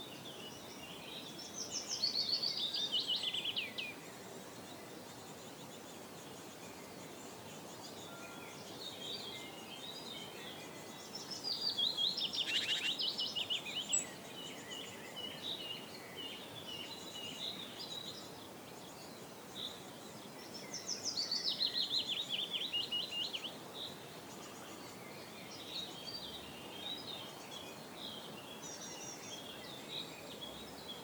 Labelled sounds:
Willow Warbler (Phylloscopus trochilus)
- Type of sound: song